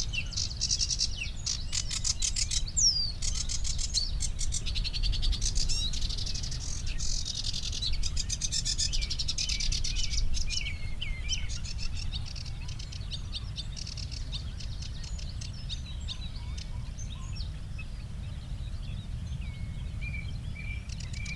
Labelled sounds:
Sedge Warbler (Acrocephalus schoenobaenus)
- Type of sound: song